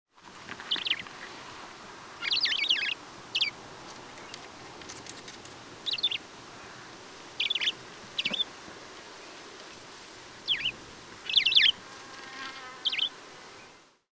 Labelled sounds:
White-throated Canary (Crithagra albogularis)
- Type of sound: call
- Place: Namibgrens guest farm, Namibia
- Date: 2016-11-06 17:00